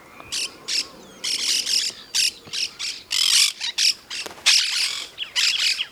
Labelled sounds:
Monk Parakeet (Myiopsitta monachus)
- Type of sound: flight call
- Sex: female, male
- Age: adult
- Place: Fazenda San Francisco, Miranda, Mato Grosso do Sul, Brazil
- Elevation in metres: 120
- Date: 2023-11-23 06:30